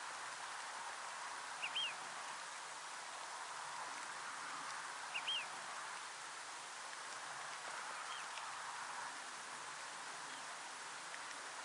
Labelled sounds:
Eurasian Oystercatcher (Haematopus ostralegus)
- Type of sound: call, flight call
- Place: Hochfläche östlich Hochdorf an der Enz bei Ludwigsburg, Baden-Württemberg, Germany
- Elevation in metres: 340
- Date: 2017-08-27 11:30
- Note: Flying circles, than migrating southwest